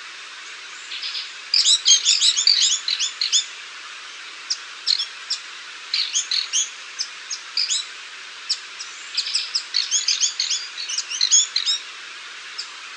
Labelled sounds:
Crested Ant Tanager (Habia cristata)
- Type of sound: song